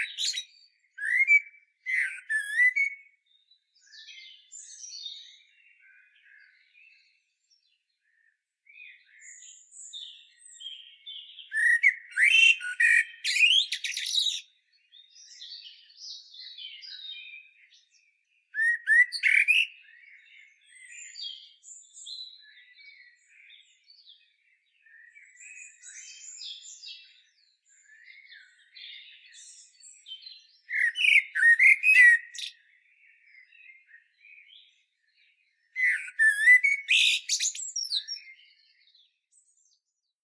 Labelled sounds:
Common Blackbird (Turdus merula)
- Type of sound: song